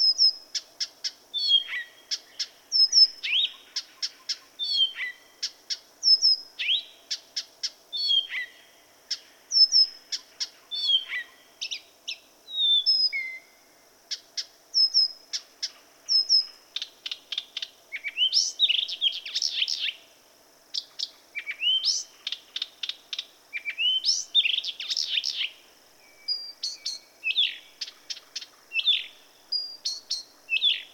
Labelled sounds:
Blyth's Reed Warbler (Acrocephalus dumetorum)